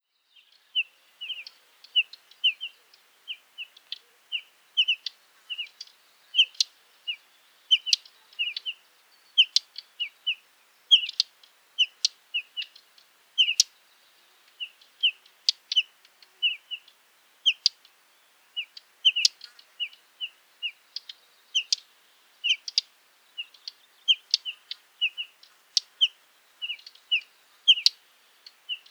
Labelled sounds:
Whinchat (Saxicola rubetra)
- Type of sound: alarm call
- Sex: female, male
- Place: Järveküla, Viljandi Parish, Viljandi maakond, Estonia
- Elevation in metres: 50
- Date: 2021-06-19 19:00